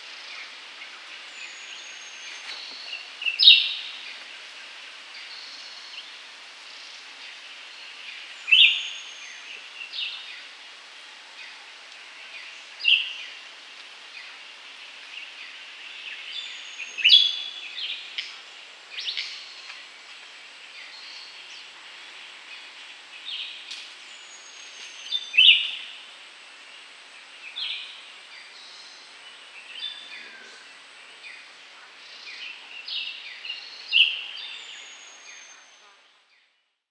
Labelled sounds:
Blue-winged Leafbird (Chloropsis moluccensis)
- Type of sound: call